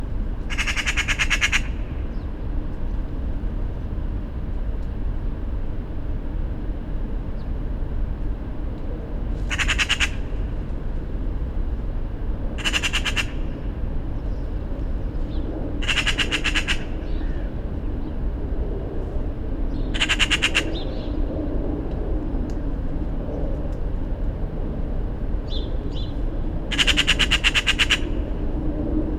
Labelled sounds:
Eurasian Magpie (Pica pica)
- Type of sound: call
- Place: Toulouse, Haute-Garonne, Languedoc-Roussillon Midi-Pyrénées, France
- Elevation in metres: 140
- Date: 2016-11-27 08:30
- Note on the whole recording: Recorded with Tascam DR05 and amplified parabole Wildtronics, mono model - Normalized with Audacity - 31 - TOULOUSE, le 27 novembre 2016 8h00, Bazacle, in a tree